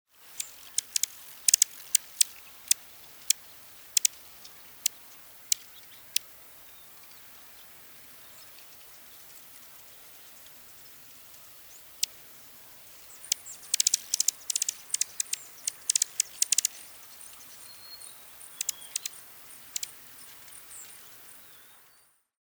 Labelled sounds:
Anna's Hummingbird (Calypte anna)
- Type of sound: flight call
- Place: Tijuana Slough National Wildlife Refuge visitor center, Imperial Beach, San Diego County, California, United States
- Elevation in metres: 0
- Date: 2021-12-11 09:06